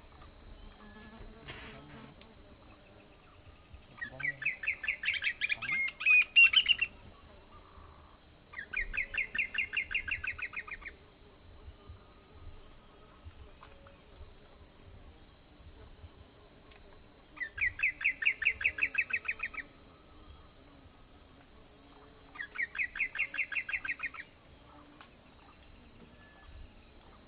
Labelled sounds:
Dusky Antbird (Cercomacroides tyrannina)